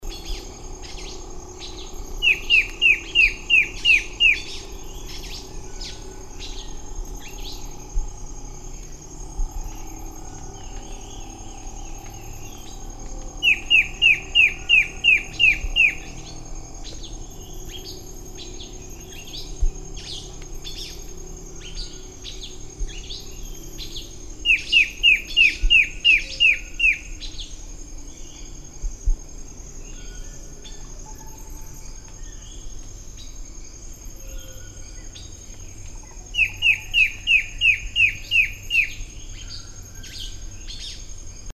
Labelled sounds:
Black-headed Antbird (Percnostola rufifrons)
- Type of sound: song
- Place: Serra do Navio, AP, Brazil
- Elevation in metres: 150
- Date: 2007-11-18 06:08